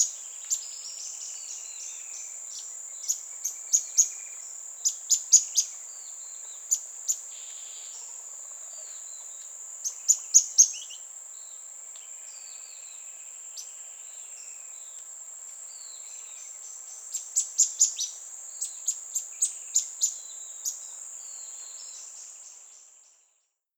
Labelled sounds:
Plain Xenops (Xenops minutus)
- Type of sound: call
- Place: Reserva Natural Palmarí, Rio Javarí, AM, Brazil
- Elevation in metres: 80
- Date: 2018-09-25 08:15